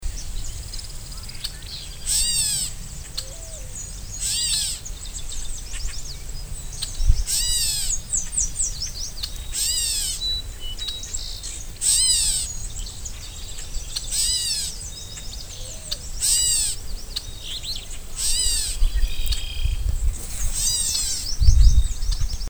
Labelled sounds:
Grey Catbird (Dumetella carolinensis)
- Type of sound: call
- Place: Buffalo, Cass County, North Dakota, United States
- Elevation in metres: 320
- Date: 2018-06-21 10:30
- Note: Quite close to a gray catbird calling insistently